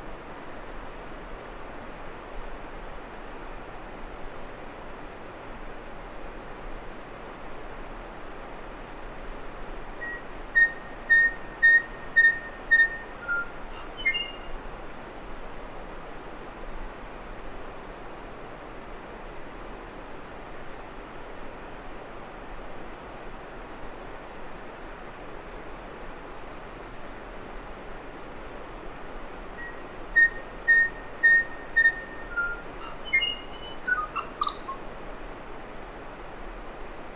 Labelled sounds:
Tui (Prosthemadera novaeseelandiae)
- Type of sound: song